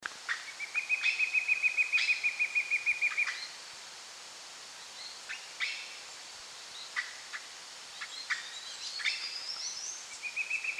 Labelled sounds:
Western Fire-eye (Pyriglena maura)
- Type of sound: song
- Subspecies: hellmayri
- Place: Sacramento, on road La Paz - Coroico (La Paz), Bolivia
- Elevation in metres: 2100
- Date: 1991-12-29 15:30